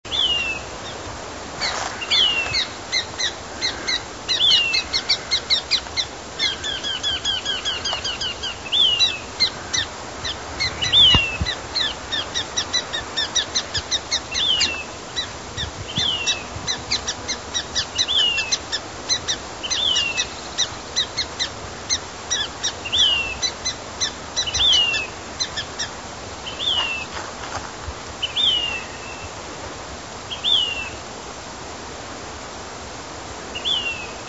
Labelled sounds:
Say's Phoebe (Sayornis saya)
- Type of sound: off Madera Canyon Road, Arizona ? call, begging young at nest site
- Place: Road, United States
- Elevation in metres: 406
- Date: 2004-05-09